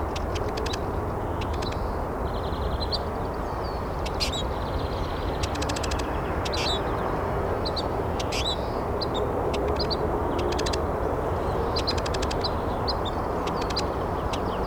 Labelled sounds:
Eurasian Siskin (Spinus spinus)